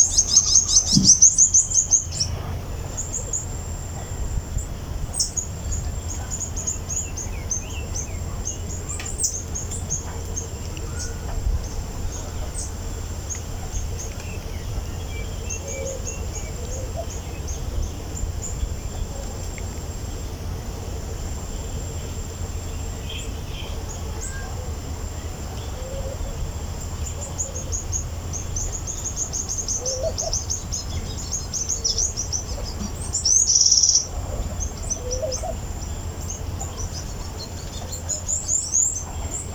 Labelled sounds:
Red-cheeked Cordon-bleu (Uraeginthus bengalus)